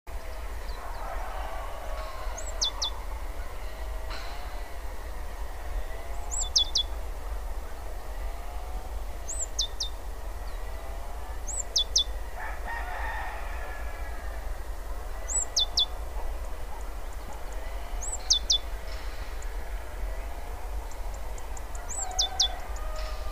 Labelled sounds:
Great Tit (Parus major)
- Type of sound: call
- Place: espartinas, sevilla, andalucía, Spain
- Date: 2017-01-07